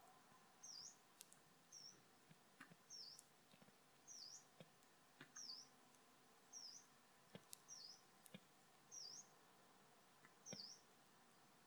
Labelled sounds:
Yellow-browed Warbler (Phylloscopus inornatus)
- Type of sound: call
- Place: Ostholstein (near Ahrensbök), Schleswig-Holstein, Germany
- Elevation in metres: 40
- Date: 2018-10-10 15:50
- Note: Heard it only once for nearly 60 seconds through the opened window. Sunny weather, after a long dry period. Recorded with an iPhone